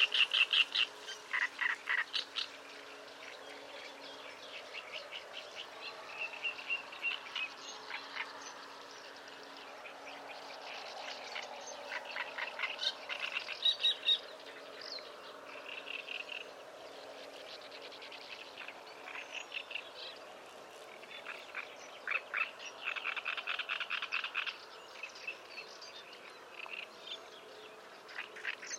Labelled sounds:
Great Reed Warbler (Acrocephalus arundinaceus)
- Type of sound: song